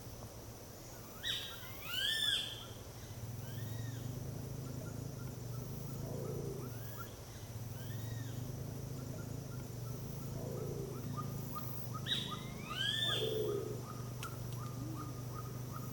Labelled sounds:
Grey-faced Buzzard (Butastur indicus)
- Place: Kampong Mantanani, Sabah, Malaysia
- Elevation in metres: 0
- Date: 2022-11-07 11:30